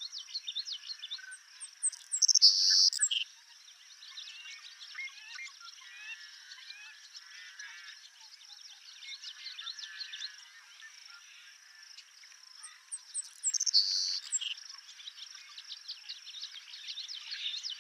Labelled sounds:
Savannah Sparrow (Passerculus sandwichensis)
- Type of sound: song